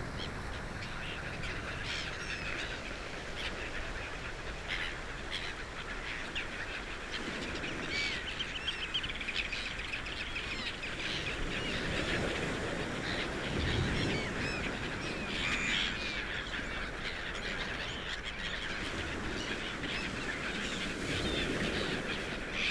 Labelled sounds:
Black-headed Gull (Chroicocephalus ridibundus)